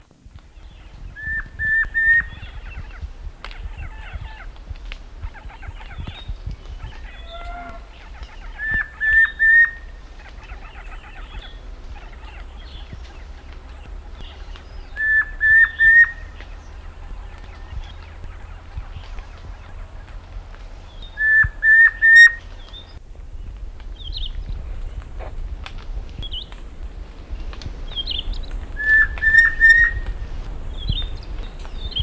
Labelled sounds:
Rufous-faced Antpitta (Grallaria erythrotis)
- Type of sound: song
- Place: Siberia near Comarapa, Santa Cruz, Bolivia
- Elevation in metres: 2400
- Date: 1994-12-24 09:00
- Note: ID certainty 100%. (Archiv. tape 26 side A track 38 seq. A)